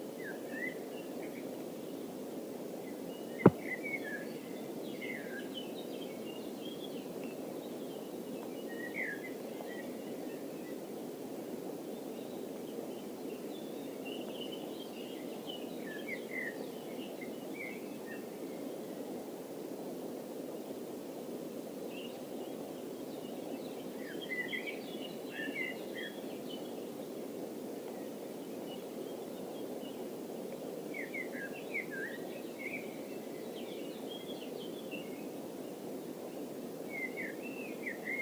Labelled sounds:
Common Blackbird (Turdus merula)
- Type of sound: song